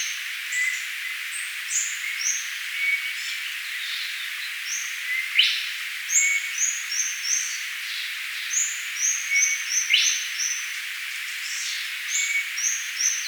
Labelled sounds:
Grey Cuckooshrike (Ceblepyris caesius)
- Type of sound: call